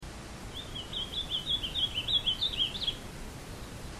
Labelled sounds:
Ultramarine Grosbeak (Cyanoloxia brissonii)
- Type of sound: song
- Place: Trilha da Figueira, Tavares, Rio Grande do Sul, Brazil
- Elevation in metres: 10
- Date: 2011-10-14 18:00
- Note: In forest near the Lagoa do Peixe